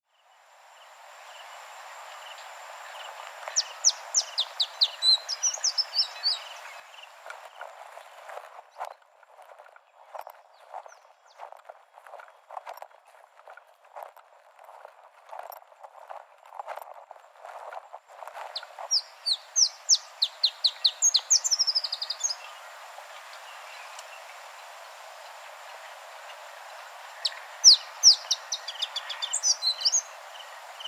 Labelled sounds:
Marico Sunbird (Cinnyris mariquensis)
- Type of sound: song
- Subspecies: suahelicus
- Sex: male
- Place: Gwassi Hills (eastern foothills), Nyanza, Kenya
- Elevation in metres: 1300
- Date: 2016-10-26 15:00